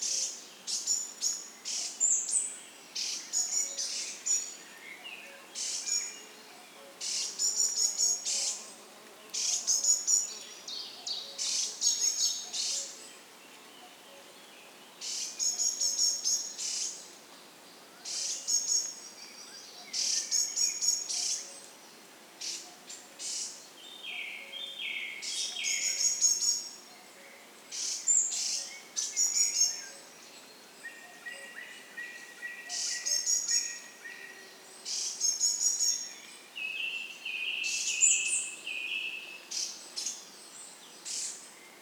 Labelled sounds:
Coal Tit (Periparus ater)
- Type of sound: call